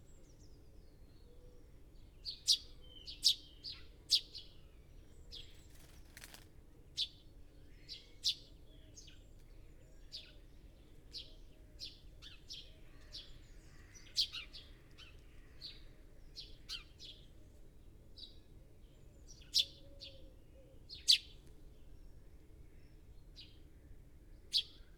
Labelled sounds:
Eurasian Tree Sparrow (Passer montanus)
- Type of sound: call